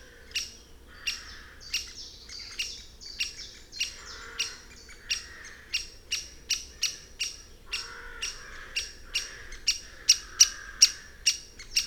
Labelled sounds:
Great Spotted Woodpecker (Dendrocopos major)